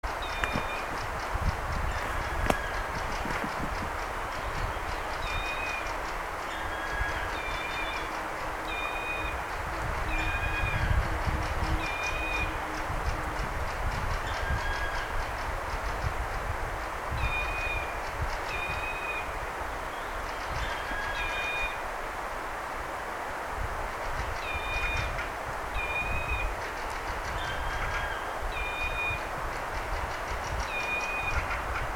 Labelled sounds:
Black Woodpecker (Dryocopus martius)
- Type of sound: call
- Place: Momskiy Natsional'nyy Ulus, Sakha Republic, Russian Federation
- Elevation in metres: 340
- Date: 2021-06-20 13:00